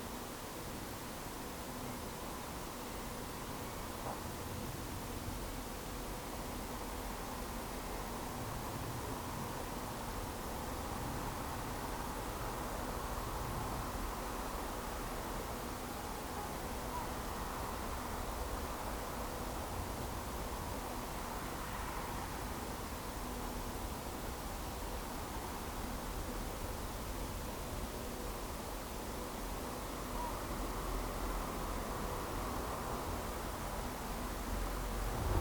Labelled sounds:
Eurasian Bittern (Botaurus stellaris)
- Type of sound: nocturnal flight call